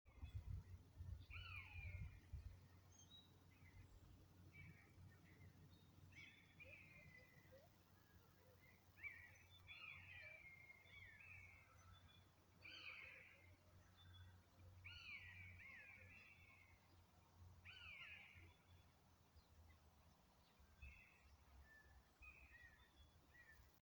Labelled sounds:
Common Buzzard (Buteo buteo)
- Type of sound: call
- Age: adult
- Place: Arrondissement de Chartres (near Champhol), Eure-et-Loir, Centre-Val de Loire, France
- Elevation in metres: 120
- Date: 2022-01-22 15:35
- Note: Deux individus (probablement un couple) lançant des cris percher dans les arbres. Les buses sont des oiseaux et respectée et crains par les autres oiseaux, ici ils ont fait fuir plusieurs corneilles